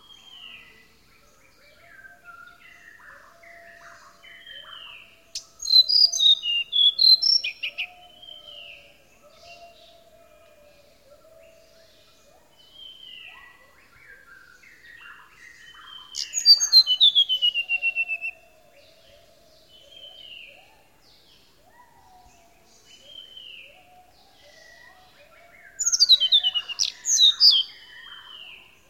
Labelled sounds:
Hill Blue Flycatcher (Cyornis whitei)
- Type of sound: song